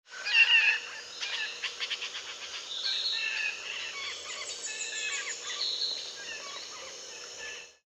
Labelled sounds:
Sapphire-rumped Parrotlet (Touit purpuratus)
- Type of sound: call flight
- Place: Colakreek, Para, Suriname
- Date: 2014-03-22 07:45